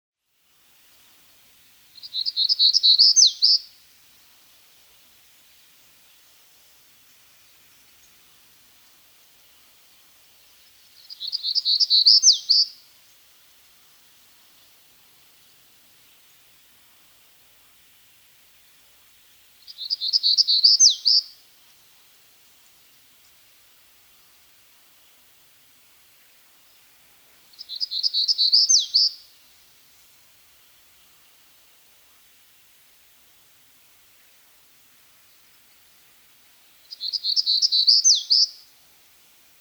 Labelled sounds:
Black-throated Grey Warbler (Setophaga nigrescens)
- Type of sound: song
- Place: Ellis Rd, Amador County, California, United States
- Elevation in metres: 1900
- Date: 2022-05-19 12:06